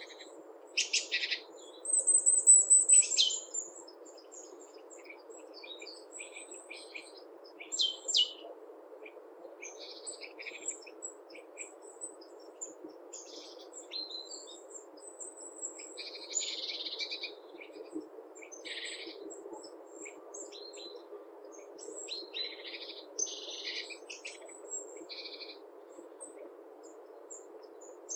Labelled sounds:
Great Tit (Parus major)